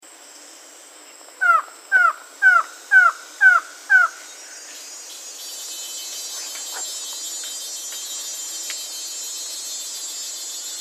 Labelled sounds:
White-shouldered Antshrike (Thamnophilus aethiops)
- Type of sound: song
- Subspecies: atriceps
- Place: Cristalino Jungle Lodge, MT, Brazil
- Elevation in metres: 250
- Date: 2009-10-18 08:40